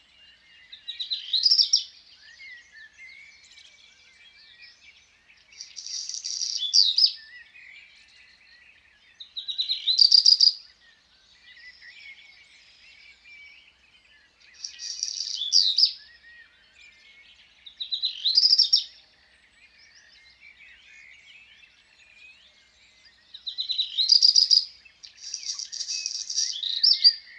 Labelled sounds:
Black Redstart (Phoenicurus ochruros)
- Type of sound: song